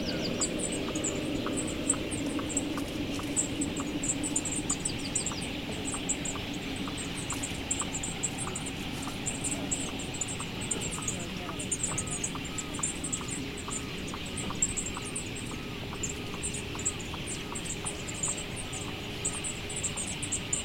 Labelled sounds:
Black-faced Bunting (Emberiza spodocephala)
- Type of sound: call